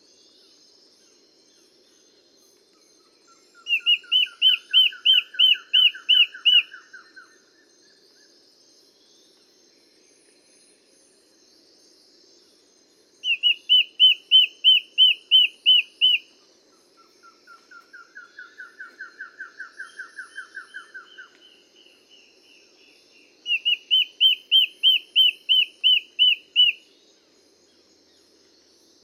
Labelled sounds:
Black-headed Antbird (Percnostola rufifrons)
- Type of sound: Song